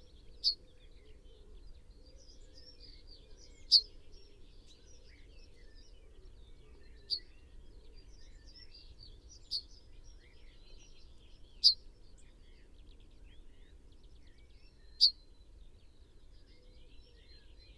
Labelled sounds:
Yellowhammer (Emberiza citrinella)
- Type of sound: call